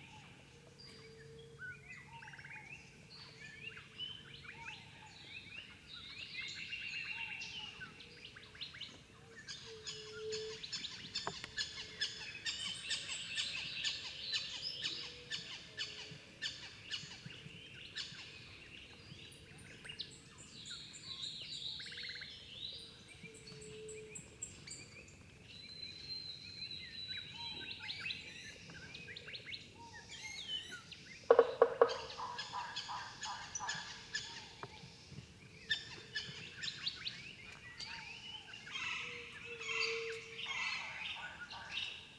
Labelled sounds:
Pale-billed Woodpecker (Campephilus guatemalensis)
- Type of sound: drumming